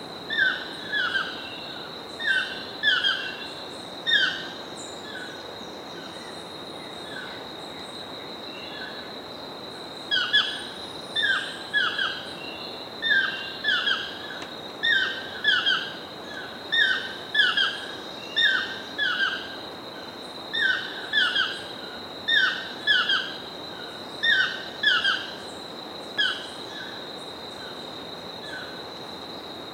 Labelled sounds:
Yellow-throated Toucan (Ramphastos ambiguus)
- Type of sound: song